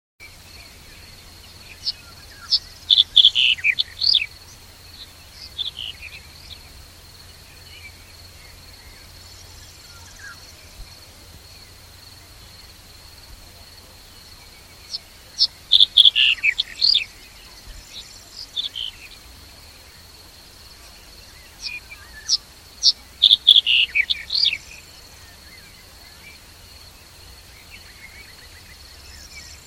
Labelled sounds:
Black-headed Bunting (Emberiza melanocephala)
- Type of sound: song
- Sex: male
- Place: Zlatinata, Strelcha, Pazardzhik Province, Bulgaria
- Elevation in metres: 480
- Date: 2015-05-09 20:40